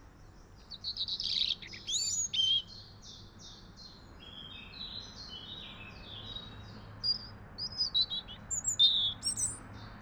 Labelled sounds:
European Robin (Erithacus rubecula)
- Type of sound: song
- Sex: male
- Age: adult
- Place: Suedsee, Laupheim, Biberach, Tübingen, Baden-Württemberg, Germany
- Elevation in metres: 500
- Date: 2023-04-14 11:30
- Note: Bird singing from the ground in a small forest. High-Pass-filtered with frequency 500 Hz and roll-off 6 dB